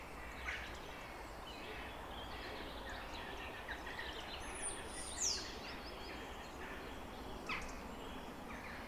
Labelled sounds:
Stock Dove (Columba oenas)
- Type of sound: song
- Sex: male
- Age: adult
- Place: Arrondissement de Quimper (near Saint-Yvi), Finistère, Bretagne, France
- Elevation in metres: 110
- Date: 2022-03-17 08:07